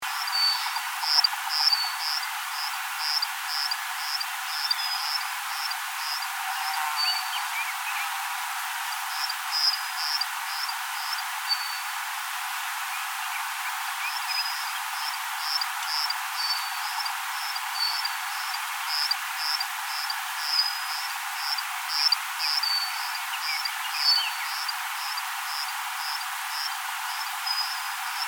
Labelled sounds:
Russet Bush Warbler (Locustella mandelli)
- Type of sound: song
- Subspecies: melanorhyncha
- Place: Qiyunshan, Chongyi County, Ganzhou, Jiangxi, China
- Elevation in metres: 1700
- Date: 2014-07-22 07:00
- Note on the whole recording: same location and recorded just after XC304961, two individuals in this recording